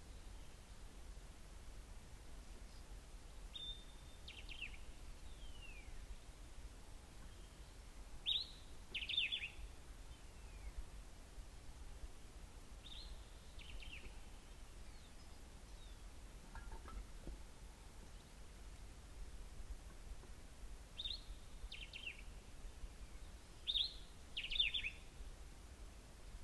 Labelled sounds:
Sombre Greenbul (Andropadus importunus)
- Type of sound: call